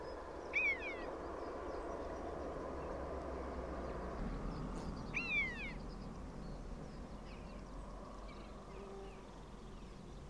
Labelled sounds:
Common Buzzard (Buteo buteo)
- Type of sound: call
- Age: adult, uncertain
- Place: Ballycotton, County Cork, Ireland
- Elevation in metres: 0
- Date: 2020-06-18 12:00
- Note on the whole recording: at least two birds in the air at the time, another distant bird can be faintly heard responding